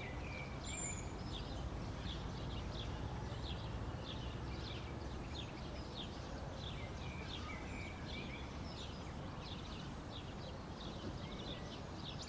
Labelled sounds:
Western Bonelli's Warbler (Phylloscopus bonelli)
- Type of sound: song